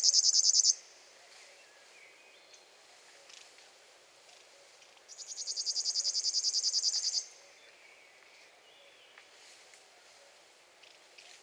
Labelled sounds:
River Warbler (Locustella fluviatilis)